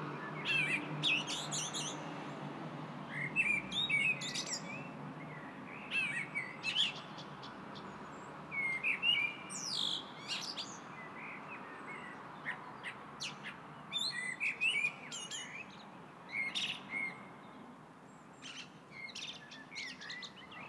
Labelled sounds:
Common Blackbird (Turdus merula)
- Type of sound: song